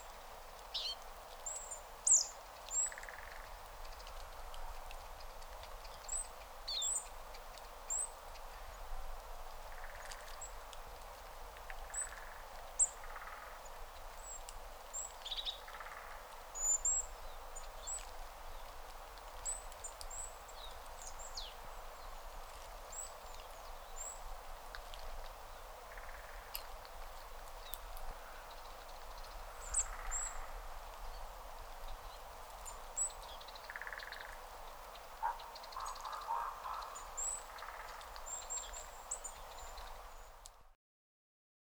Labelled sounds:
Marsh Tit (Poecile palustris)
- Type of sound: call